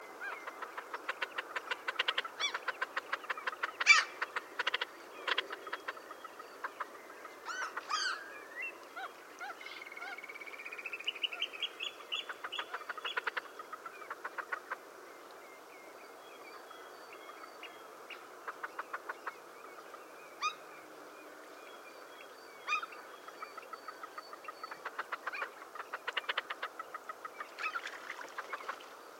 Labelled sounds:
Eurasian Teal (Anas crecca)
- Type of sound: call
- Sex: female, male
- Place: Vikran, Tromsø, Troms, Norway
- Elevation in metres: 0
- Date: 2017-05-17 07:30
- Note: 2 pairs on water calling and in the end takes off. Zoom H5 and Telinga Pro-X stereo